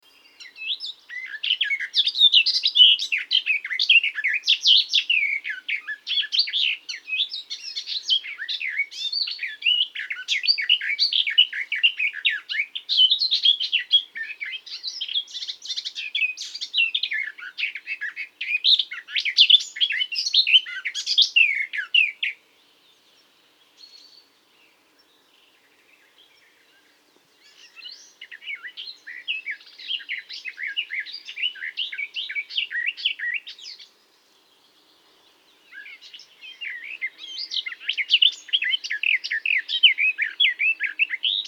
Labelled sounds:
Garden Warbler (Sylvia borin)
- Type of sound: song
- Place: Kråks skjutfält, Karlsborg, Västergötland, Sweden
- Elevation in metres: 100
- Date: 2013-06-09 07:00